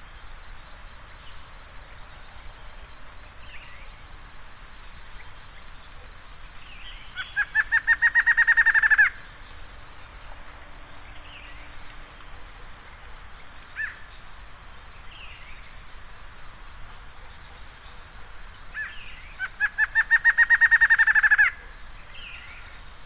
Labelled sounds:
Chestnut-backed Antshrike (Thamnophilus palliatus)